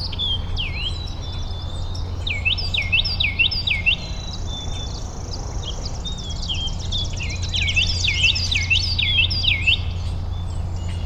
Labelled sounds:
Carolina Wren (Thryothorus ludovicianus)
- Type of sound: song